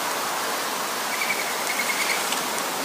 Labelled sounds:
Mourning Dove (Zenaida macroura)
- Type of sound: wing noise
- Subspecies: carolinensis
- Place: Croton Point Park, Croton-on-Hudson, Westchester County, New York, United States
- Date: 2016-02-21